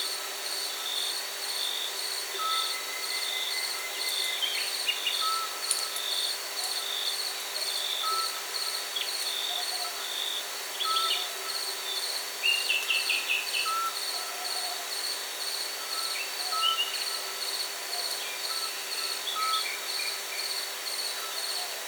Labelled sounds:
Eurasian Scops Owl (Otus scops)
- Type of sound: song